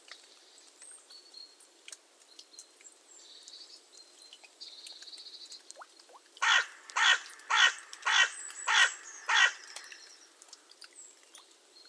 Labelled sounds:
Hooded Crow (Corvus cornix)
- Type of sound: call